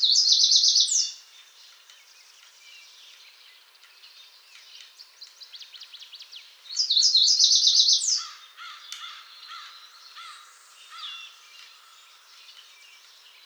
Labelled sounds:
American Yellow Warbler (Setophaga aestiva)
- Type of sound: song